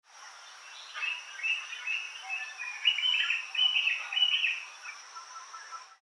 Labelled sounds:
Dark-capped Bulbul (Pycnonotus tricolor)
- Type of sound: call
- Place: Buhoma, Bwindi Impenetrable Forest, Uganda
- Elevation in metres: 1500
- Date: 2015-03-02 09:22
- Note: Habitat: secondary evergreen forest, garden